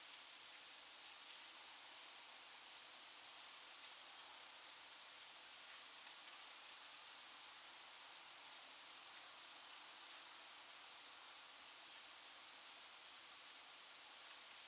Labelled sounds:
Hawfinch (Coccothraustes coccothraustes)
- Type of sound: nocturnal flight call
- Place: Baix Llobregat (near Esplugues de Llobregat), Barcelona, Catalunya, Spain
- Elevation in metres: 130
- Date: 2021-11-06 03:00